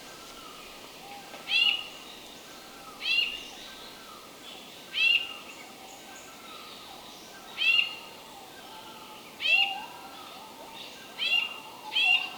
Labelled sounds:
Olive Bulbul (Iole viridescens)